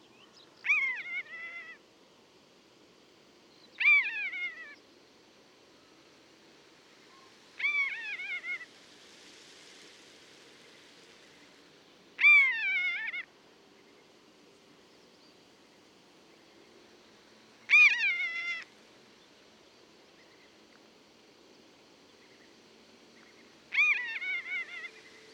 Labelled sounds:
Common Buzzard (Buteo buteo)
- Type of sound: flight call
- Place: Wageningen, Wageningen, Gelderland, Netherlands
- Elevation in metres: 10
- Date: 2017-06-10 06:00
- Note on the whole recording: Between 0:56 and 1:10, bird responds to partner